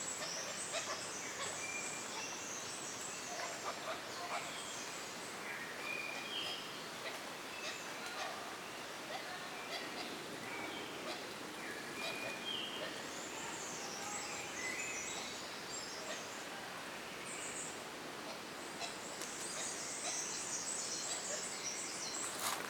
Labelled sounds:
Island Bronze-naped Pigeon (Columba malherbii)
- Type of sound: call